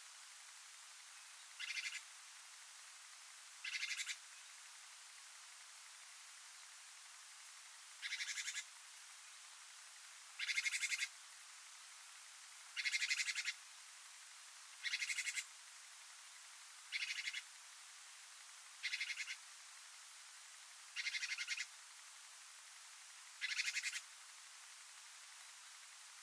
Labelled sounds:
Great Tit (Parus major)
- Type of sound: call